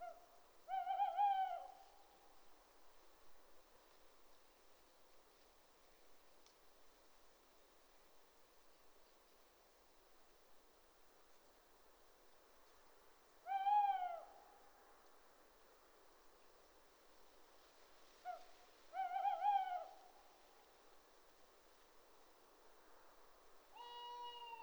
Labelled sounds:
Tawny Owl (Strix aluco)